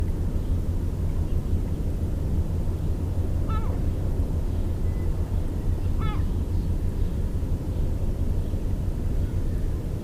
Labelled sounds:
European Herring Gull (Larus argentatus)
- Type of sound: call
- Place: 's-Gravenzande, Westland, Zuid-Holland, Netherlands
- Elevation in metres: 0
- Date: 2021-06-14 06:59